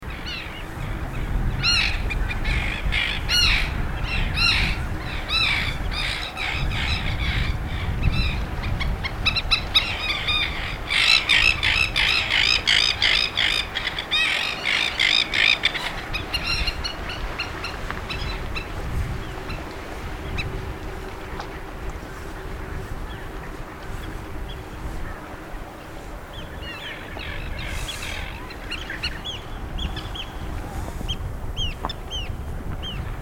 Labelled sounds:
Antarctic Tern (Sterna vittata)
- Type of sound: alarm call, call, flight call
- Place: Half Moon Island, South Shetland Islands, Antarctica
- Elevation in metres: 0
- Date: 2018-01-07 11:30